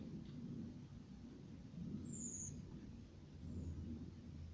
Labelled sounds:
Redwing (Turdus iliacus)
- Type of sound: call, flight call, nocturnal flight call
- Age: adult
- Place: Leeuwarden, Leeuwarden, Friesland, Netherlands
- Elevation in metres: 0
- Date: 2020-11-28 6:30